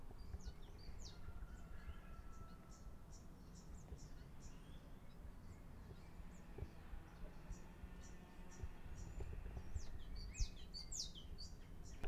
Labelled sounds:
Blue-and-yellow Tanager (Rauenia bonariensis)
- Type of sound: song
- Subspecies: darwinii
- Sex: male
- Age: adult
- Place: Pasaje El Moro, Tumbaco, Pichincha prov., Ecuador
- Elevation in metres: 2400
- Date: 2022-08-08 17:30
- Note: One adult male perching high in an avocado tree